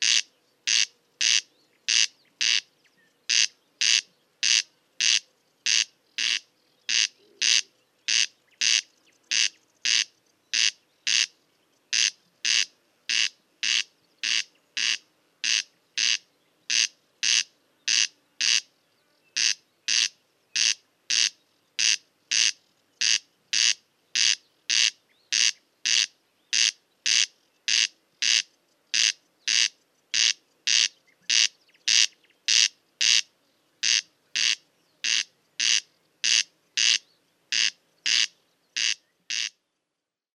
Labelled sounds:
Corn Crake (Crex crex)
- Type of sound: song